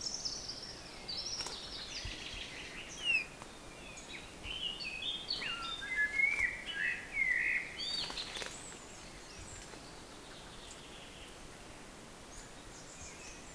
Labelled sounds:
Azores Bullfinch (Pyrrhula murina)
- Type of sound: call